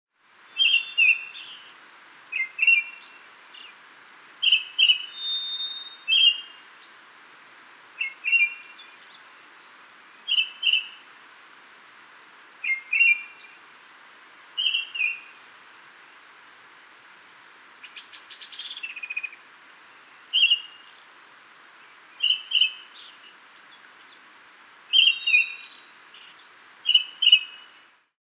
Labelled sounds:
Brown-headed Thrush (Turdus chrysolaus)
- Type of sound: song
- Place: Oketo Lake forest, Hokkaido, Japan
- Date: 2015-06-02 4:30